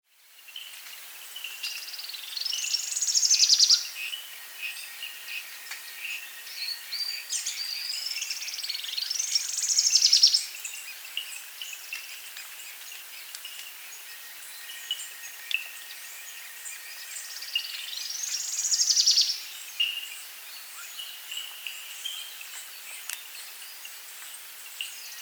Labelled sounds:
Citrine Warbler (Myiothlypis luteoviridis)
- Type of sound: song
- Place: Esmeraldas: Cayapachupa, Cordillera de Toisán, Cotacachi-Cayapas Ecological Reserve, Ecuador
- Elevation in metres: 3100